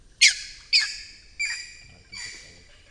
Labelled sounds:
Green Heron (Butorides virescens)
- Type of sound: alarm call
- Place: El Castaño, Mapastepec, Chiapas, Mexico
- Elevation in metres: 10
- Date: 2018-12-20 13:30